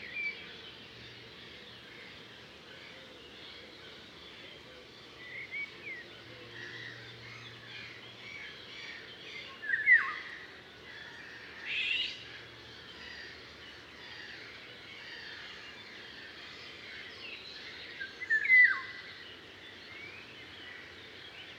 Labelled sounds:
Eurasian Golden Oriole (Oriolus oriolus)